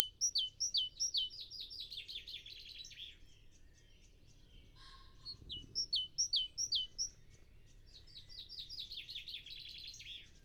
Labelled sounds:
Great Tit (Parus major)
- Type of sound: song
- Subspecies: newtoni
- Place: Ryedale District (near Helperthorpe), North Yorkshire, England, United Kingdom
- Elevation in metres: 80
- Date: 2018-04-13 04:55